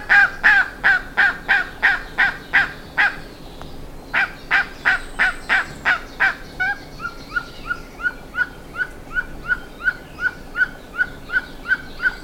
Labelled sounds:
Andean Guan (Penelope montagnii)
- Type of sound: call